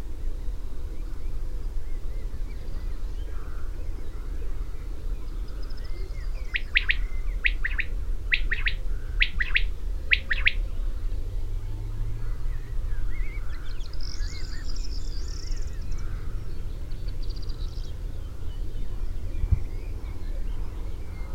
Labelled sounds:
Common Quail (Coturnix coturnix)
- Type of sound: call